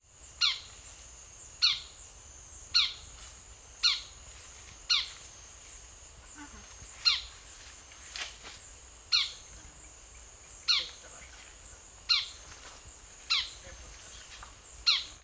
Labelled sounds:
Saffron-crested Tyrant-Manakin (Neopelma chrysocephalum)
- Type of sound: call
- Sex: male
- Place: Mari Mari, Presidente Figueiredo, Amazonas, Brazil
- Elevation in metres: 160
- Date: 2019-03-28 15:00
- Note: Forest type campinarana, soil poor in nutrients